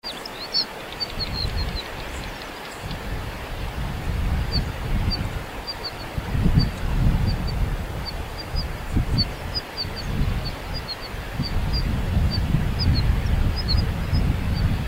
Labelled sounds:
Northern Wheatear (Oenanthe oenanthe)
- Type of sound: song
- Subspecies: oenanthe
- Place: Etang de Soulcem, Auzat, France
- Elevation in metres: 1650
- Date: 2011-05-10
- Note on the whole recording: Singing from a boulder in open boulderstrewn mountain side with a river in the background